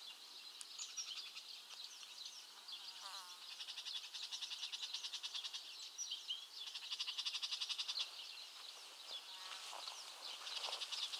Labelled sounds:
Woodchat Shrike (Lanius senator)